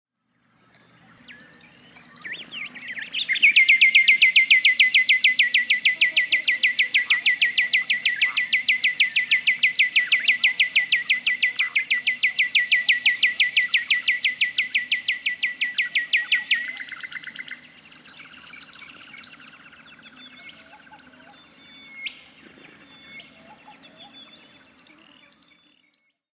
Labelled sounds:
Rufous Whistler (Pachycephala rufiventris)
- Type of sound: song
- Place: Nombinnie Nature Reserve, New South Wales, Australia
- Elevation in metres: 160
- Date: 2021-10-08 08:00